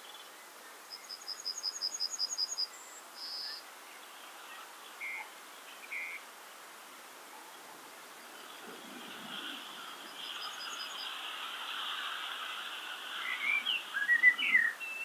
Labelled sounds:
Common Blackbird (Turdus merula)
- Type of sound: song